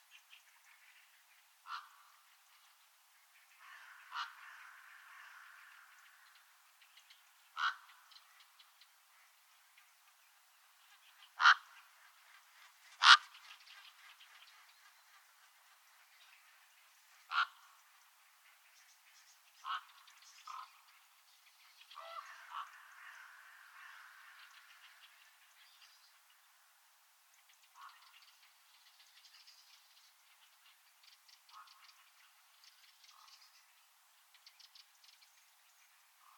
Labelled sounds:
Northern Raven (Corvus corax)
- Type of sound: flight call
- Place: Hällögern; Västerbotten, Sweden
- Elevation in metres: 30
- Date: 2019-09-28 06:30